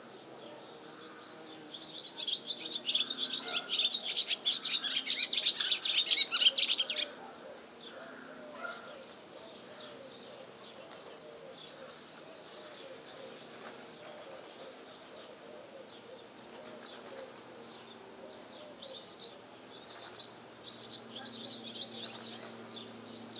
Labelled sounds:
Barn Swallow (Hirundo rustica)
- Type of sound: song
- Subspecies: rustica
- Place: Knott End-on-Sea, Fylde, Lancashire, England, United Kingdom
- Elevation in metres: 0
- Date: 2019-04-23 10:12